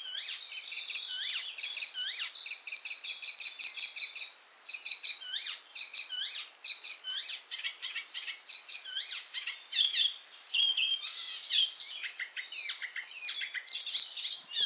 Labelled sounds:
Icterine Warbler (Hippolais icterina)